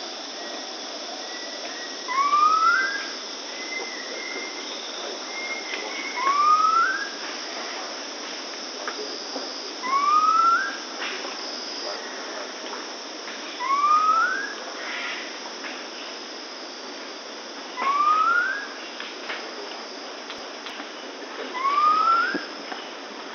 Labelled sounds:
Numfor Paradise Kingfisher (Tanysiptera carolinae)
- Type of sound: call